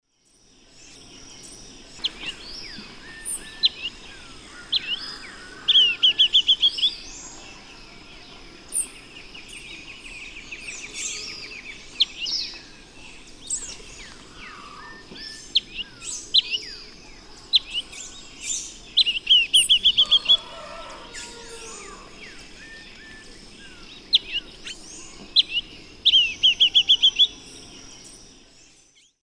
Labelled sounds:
Red-billed Tyrannulet (Zimmerius cinereicapilla)
- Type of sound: dawn song
- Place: Napo: 2 km NE of Archidona, Ecuador
- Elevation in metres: 600